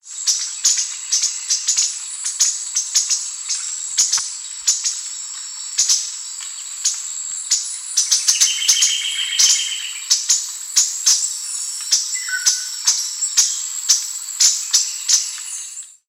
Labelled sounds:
Dusky-faced Tanager (Mitrospingus cassinii)
- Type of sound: call
- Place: Rio Palenque, Los Ríos, Ecuador
- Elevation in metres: 150
- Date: 1993-12-20
- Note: ID certainty 100%. (Archiv. tape 23 side A track 24 seq. A)